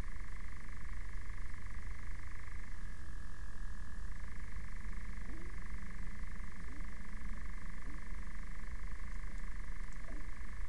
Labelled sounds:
European Nightjar (Caprimulgus europaeus)
- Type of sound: song